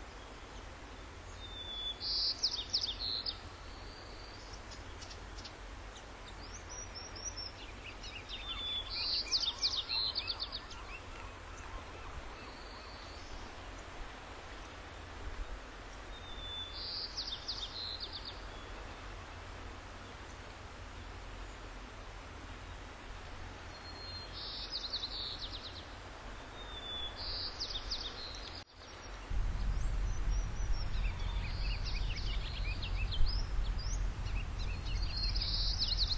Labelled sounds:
Ruby-crowned Kinglet (Corthylio calendula)
- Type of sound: song